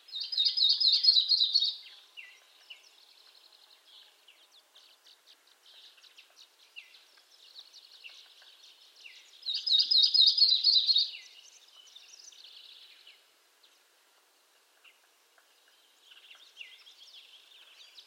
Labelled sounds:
Western Bluebird (Sialia mexicana)
- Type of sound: call